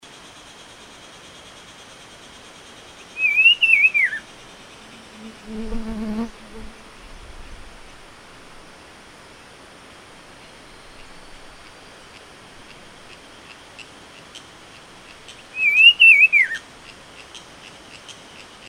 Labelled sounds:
Sikkim Wedge-billed Babbler (Stachyris humei)
- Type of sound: call
- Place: Eaglenest Wildlife Sanctuary, Arunachal Pradesh, India
- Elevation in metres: 1300
- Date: 2011-04-19 10:00
- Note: Ssp: humei. This is Sikkim Wedge-billed Wren-Babbler